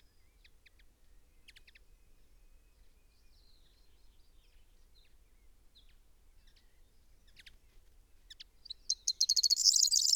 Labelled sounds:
Corn Bunting (Emberiza calandra)
- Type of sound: song